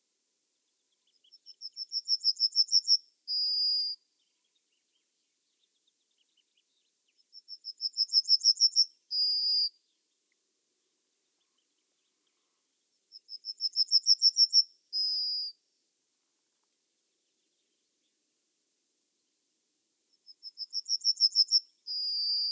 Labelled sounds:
Yellowhammer (Emberiza citrinella)
- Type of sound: song